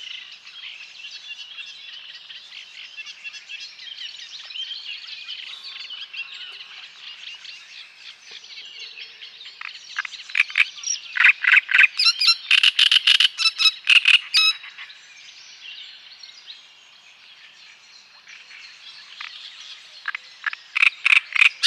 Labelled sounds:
Great Reed Warbler (Acrocephalus arundinaceus)
- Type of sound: song